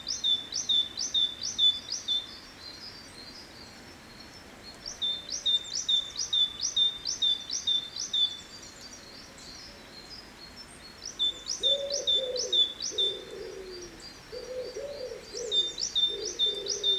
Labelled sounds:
Common Wood Pigeon (Columba palumbus)
- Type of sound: song